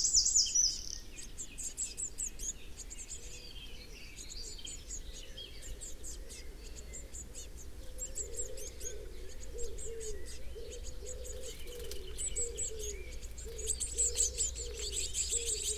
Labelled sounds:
Eurasian Blue Tit (Cyanistes caeruleus)
- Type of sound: call